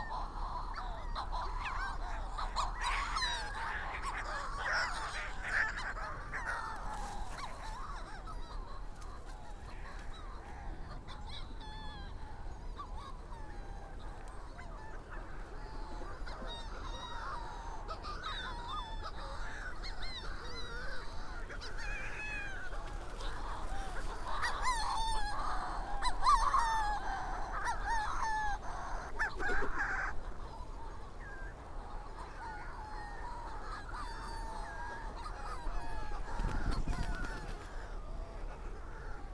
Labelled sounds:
Manx Shearwater (Puffinus puffinus)
- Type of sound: call